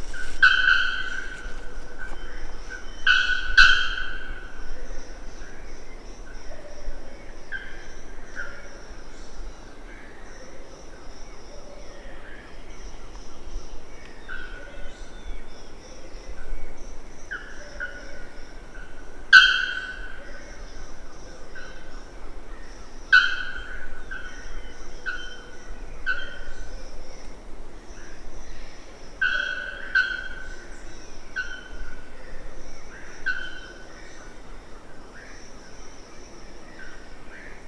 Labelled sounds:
Bare-throated Bellbird (Procnias nudicollis)
- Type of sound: song